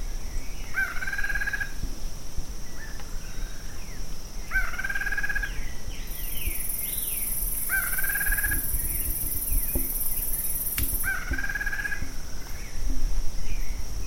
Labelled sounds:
Black-crowned Antshrike (Thamnophilus atrinucha)
- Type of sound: alarm call